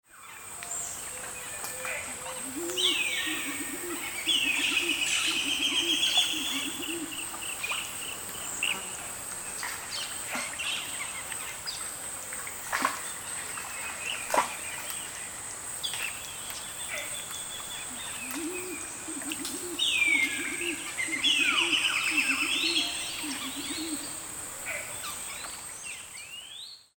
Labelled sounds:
Whistling Kite (Haliastur sphenurus)
- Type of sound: call
- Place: Iniok, East Sepik Province, Papua New Guinea
- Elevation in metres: 45
- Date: 2010-06-15 17:30